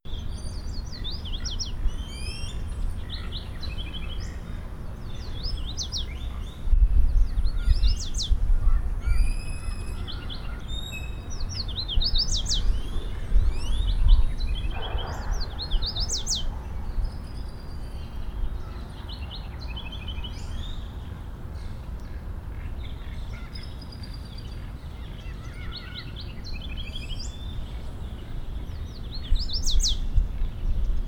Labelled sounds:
Mangrove Warbler (Setophaga petechia)
- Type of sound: song
- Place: Costa del Este, near Panama City, Panama
- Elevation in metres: 0
- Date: 2018-04-22 06:28